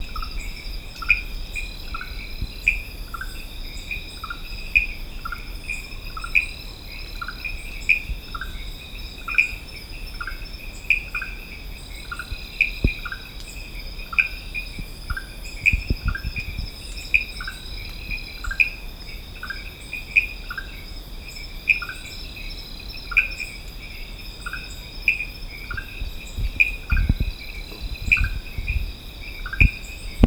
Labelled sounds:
Zhangixalus aurantiventris
- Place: Jinshuiying Historic Trail, Pingtung County, Taiwan
- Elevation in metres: 1500
- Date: 2023-07-08 20:19